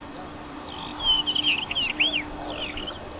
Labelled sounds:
Desert Wheatear (Oenanthe deserti)
- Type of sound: song
- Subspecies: oreophila
- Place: Haixi, Qinghai, China
- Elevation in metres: 3300
- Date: 2014-07-05 09:00